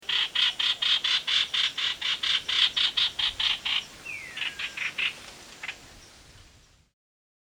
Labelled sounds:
Streak-eared Bulbul (Pycnonotus conradi)
- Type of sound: song
- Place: Cat Tien National Park, Cochinchina, Vietnam
- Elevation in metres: 370
- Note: Mobbing an owl